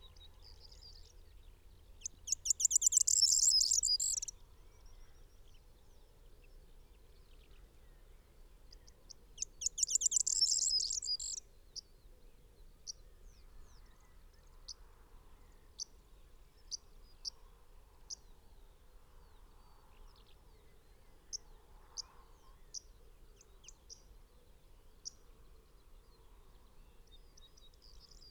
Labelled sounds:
Corn Bunting (Emberiza calandra)
- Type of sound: song